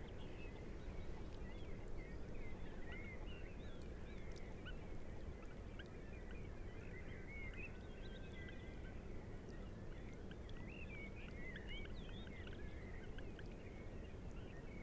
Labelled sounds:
Eurasian Curlew (Numenius arquata)